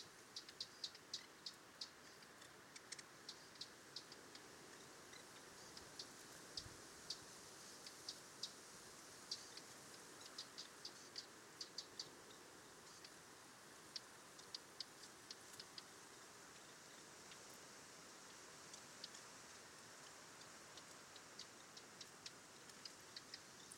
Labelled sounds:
Eastern Subalpine Warbler (Curruca cantillans)